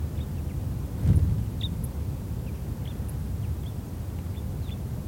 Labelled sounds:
Red Crossbill (Loxia curvirostra)
- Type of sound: flight call
- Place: Arrondissement Antwerpen (near Kalmthout), Antwerp, Flanders, Belgium
- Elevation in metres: 20
- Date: 2021-10-24 10:00